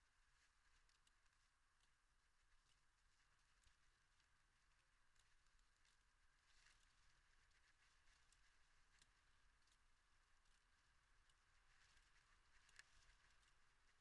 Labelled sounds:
Audubon's Warbler (Setophaga auduboni)
- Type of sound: call